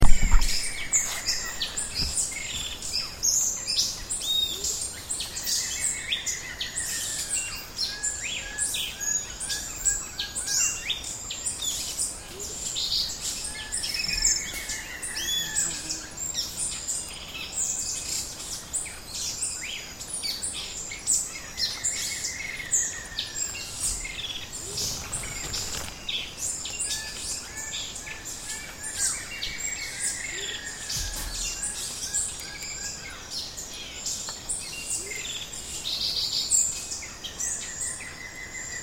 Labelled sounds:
Rufous-bellied Euphonia (Euphonia rufiventris)
- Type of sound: song
- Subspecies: rufiventris
- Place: Floresta Nacional do Tapajós, Bacia 165, Santarem, Para, Brazil
- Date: 2010-12-14
- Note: lots of mimicry